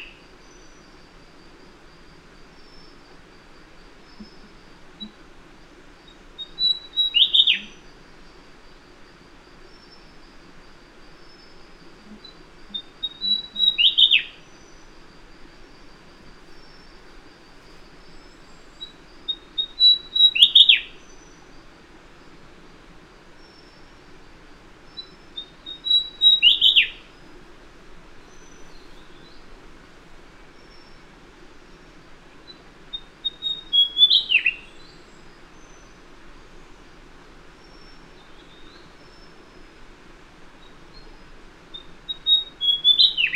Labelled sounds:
Grey-bellied Tesia (Tesia cyaniventer)